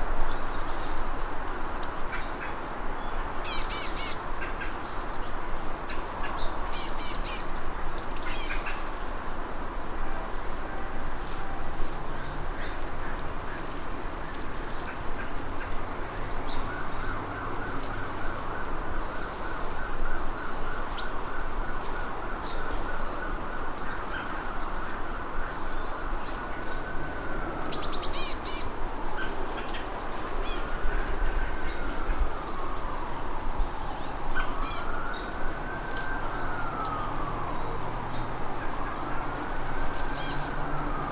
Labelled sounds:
Chestnut-backed Chickadee (Poecile rufescens)
- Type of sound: call